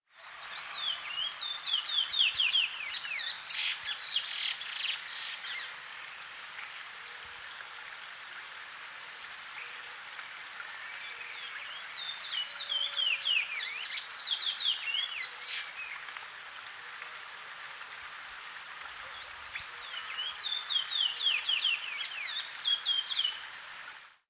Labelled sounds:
Chestnut-bellied Seed Finch (Sporophila angolensis)
- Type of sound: song
- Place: Morro de Calzada, San Martín, Peru
- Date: 2008-01-01 09:00
- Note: ID certainty 100%. (Archiv. tape 524 side A track 95 seq. A)